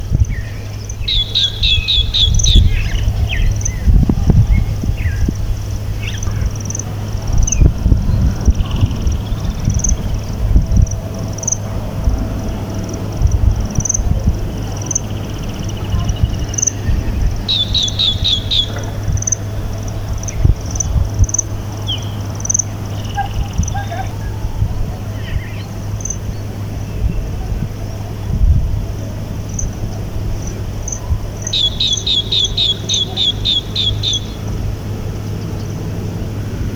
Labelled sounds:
African Green Bee-eater (Merops viridissimus)
- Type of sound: call
- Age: adult
- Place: University Campus, Maiduguri, Borno, Nigeria
- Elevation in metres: 340
- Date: 2020-09-08 16:00